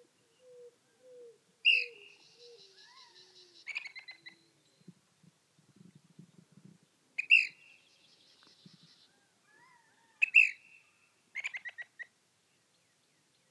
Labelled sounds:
Greater Roadrunner (Geococcyx californianus)
- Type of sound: song